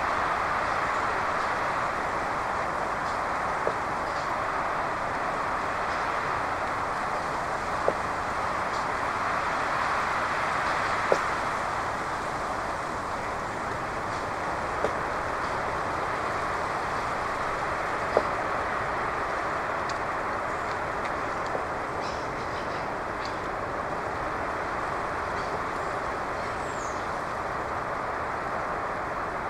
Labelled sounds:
Common Starling (Sturnus vulgaris)
- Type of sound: song